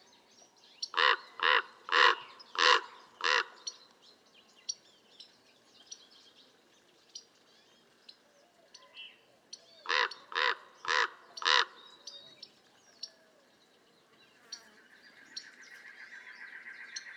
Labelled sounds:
Northern Raven (Corvus corax)
- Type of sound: call